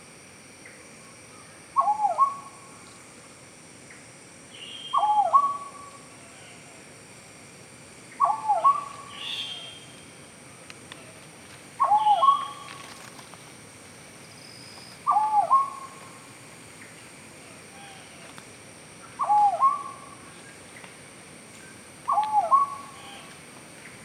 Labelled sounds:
New Guinea Friarbird (Philemon novaeguineae)
- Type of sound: song